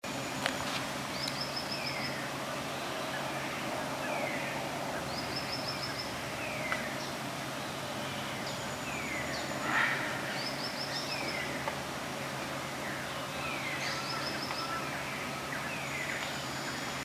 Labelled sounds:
White-lored Tyrannulet (Ornithion inerme)
- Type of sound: song
- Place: Parauapebas, Para, Brazil
- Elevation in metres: 440
- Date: 2020-02-24 07:00